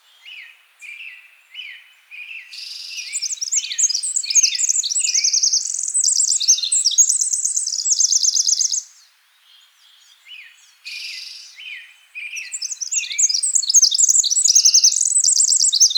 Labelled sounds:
Pacific Wren (Troglodytes pacificus)
- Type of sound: song
- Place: Thornton Creek Ravine, Seattle, King County, Washington, United States
- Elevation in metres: 60
- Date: 2020-04-19 7:54